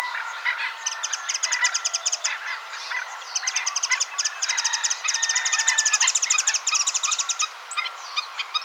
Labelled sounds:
Warbling White-eye (Zosterops japonicus)
- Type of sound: call
- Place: Kauai (near Eleele), Kauai County, Hawaii, United States
- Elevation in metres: 10
- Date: 2019-10-09 10:44